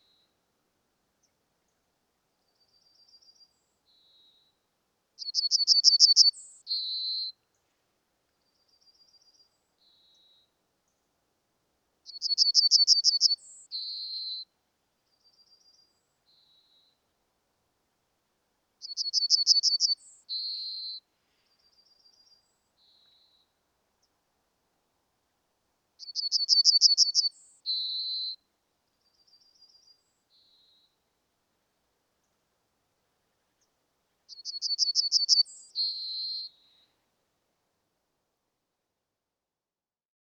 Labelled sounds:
Yellowhammer (Emberiza citrinella)
- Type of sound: song